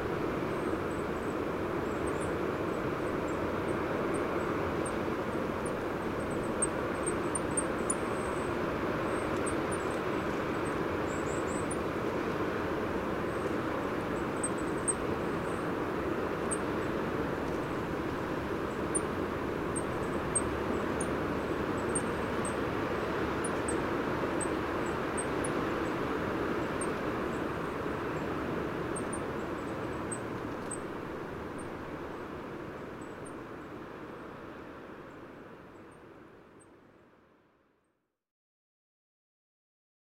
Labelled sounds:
Goldcrest (Regulus regulus)
- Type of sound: call